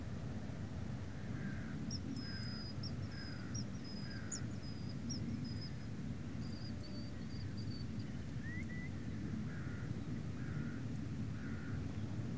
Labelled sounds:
Common Kingfisher (Alcedo atthis)
- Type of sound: song
- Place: Barleycove, County Cork, Ireland
- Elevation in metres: 0
- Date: 2022-07-07 07:00